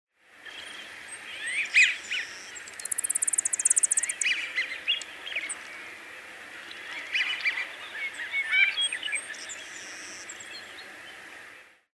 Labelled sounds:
Savannah Sparrow (Passerculus sandwichensis)
- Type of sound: call
- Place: Tijuana Slough NWR, trail from south end of 5th street, Imperial Beach, California, United States
- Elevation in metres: 0
- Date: 2012-03-23 09:54